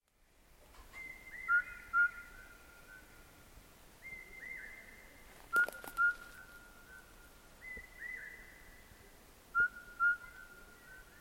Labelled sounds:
Mountain Scops Owl (Otus spilocephalus)
- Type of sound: call
- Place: Bompu Camp Eagles Nest at 1950 m, India
- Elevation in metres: 1950
- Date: 2015-04-03 21:00
- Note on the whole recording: Bird calling incessantly from dusk each evening close to Bompu